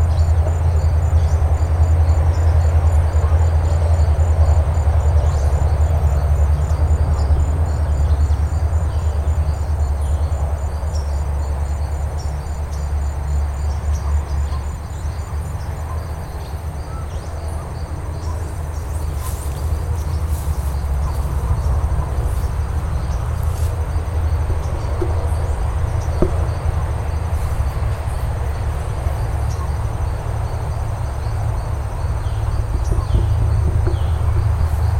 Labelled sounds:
Silver-beaked Tanager (Ramphocelus carbo)
- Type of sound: call
- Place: Villavicencio, Meta, Colombia
- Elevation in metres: 440
- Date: 2016-10-12 08:00
- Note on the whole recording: A pair was seen and heard foraging undergrown into pastures, near to gallery forest. Recording distance was 10 meters